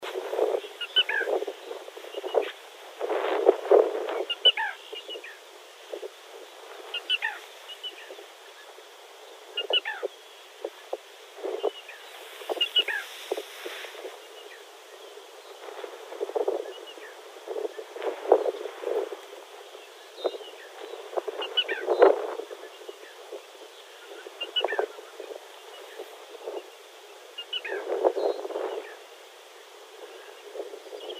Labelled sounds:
Black Rail (Laterallus jamaicensis)
- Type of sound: call
- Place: Anahauc National Wildlife Refuge, United States
- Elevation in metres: 0
- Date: 2015-04-05 12:00
- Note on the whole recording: recorded with an iPhone 5c, 400Hz high pass to cut wind noise and volume maximized